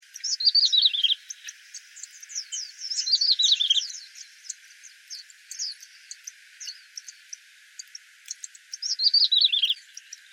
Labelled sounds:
Yellow-bellied Prinia (Prinia flaviventris)
- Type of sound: song
- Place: Shenzhen Shi, Guangdong Sheng, China
- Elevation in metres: 0
- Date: 2015-05-29 10:00